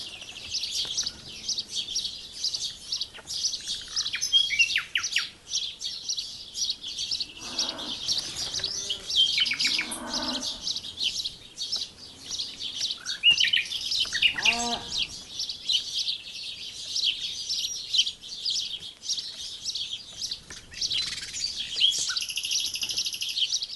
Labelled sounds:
House Sparrow (Passer domesticus)